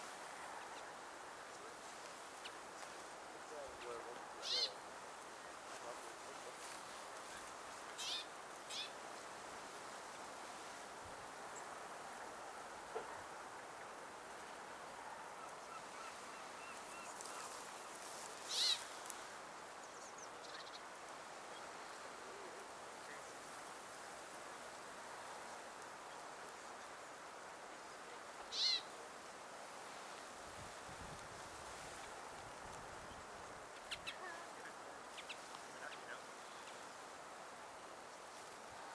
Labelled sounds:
Brambling (Fringilla montifringilla)
- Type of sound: call, flight call
- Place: Flamborough Head, East Yorkshire, UK, United Kingdom
- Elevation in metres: 40
- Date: 2020-10-14 15:30